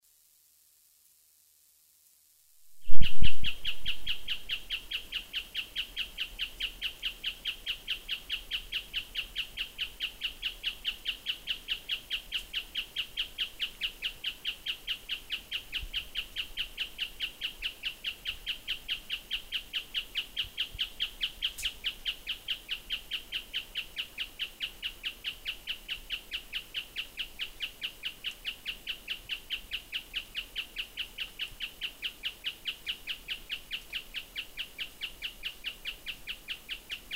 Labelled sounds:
Magdalena Tapaculo (Scytalopus rodriguezi)
- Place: La Argentina.Verena.Quebrada Negra. Huila., Colombia
- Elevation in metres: 2350
- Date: 2009-03-24 9:50